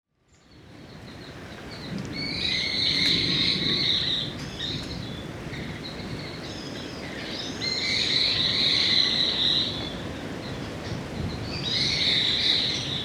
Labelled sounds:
White-throated Laughingthrush (Pterorhinus albogularis)
- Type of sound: call
- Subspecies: albogularis
- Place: Shivapuri National Park, Kathmandu, Bagmati Province, Nepal
- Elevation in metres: 2400
- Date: 2023-03-13 16:30